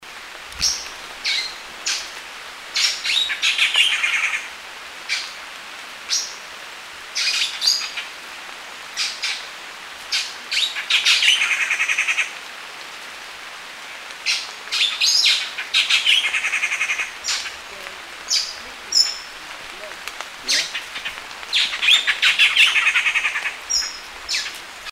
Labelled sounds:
Black-headed Saltator (Saltator atriceps)
- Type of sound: song
- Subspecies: atriceps
- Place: Finca Las Nubes, Guatemala
- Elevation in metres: 1200
- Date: 2013-03-06 16:30